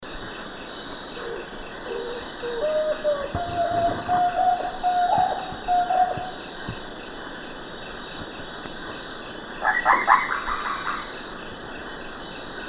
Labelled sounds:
Guadalcanal Owl (Athene granti)
- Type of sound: song
- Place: Chupukama Ridge Guadalcanal 1320m, Solomon Islands
- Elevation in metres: 1300
- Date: 2015-09-14 01:04
- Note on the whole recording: Sometimes split as Guadalcanal Boobook. [Thanks to AMNH for allowing me to join their CEPF-funded expedition]